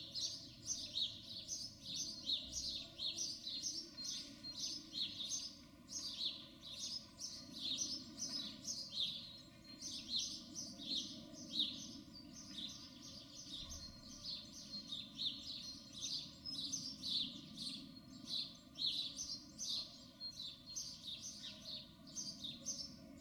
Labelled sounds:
House Sparrow (Passer domesticus)